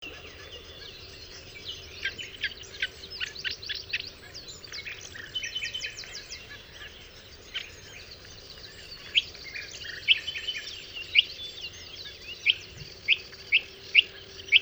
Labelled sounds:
Eurasian Reed Warbler (Acrocephalus scirpaceus)
- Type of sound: song
- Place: Migné, Indre, Centre, France
- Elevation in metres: 100
- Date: 2013-06-11 08:30
- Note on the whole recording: imitation short Porzana porzana